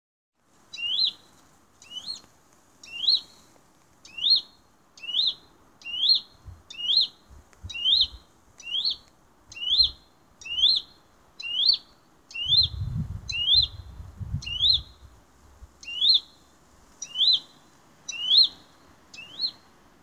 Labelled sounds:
Western Bonelli's Warbler (Phylloscopus bonelli)
- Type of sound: call
- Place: Évenos, Var, Provence-Alpes-Côte d'Azur, France
- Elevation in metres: 340
- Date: 2014-05-02 15:30